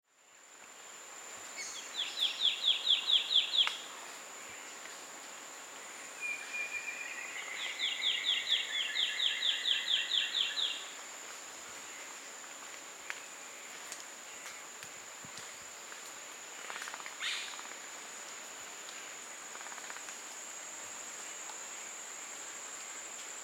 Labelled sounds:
Lemon-chested Greenlet (Hylophilus thoracicus)
- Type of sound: song
- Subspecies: griseiventris
- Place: French Guiana Awala-Yalimapo, Coswine, French Guiana
- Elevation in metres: 9
- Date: 2010-01-15